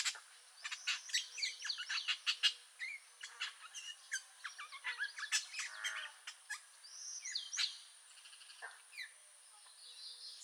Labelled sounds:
Bullock's Oriole (Icterus bullockii)
- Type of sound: subsong